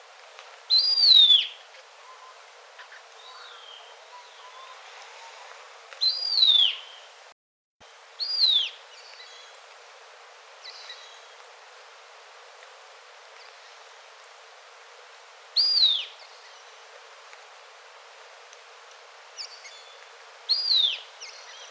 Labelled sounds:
Stripe-backed Antbird (Myrmorchilus strigilatus)
- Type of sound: call
- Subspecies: strigilatus
- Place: Boa Nova, BA - dry forest, Brazil
- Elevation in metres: 650
- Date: 2004-09-15 00:00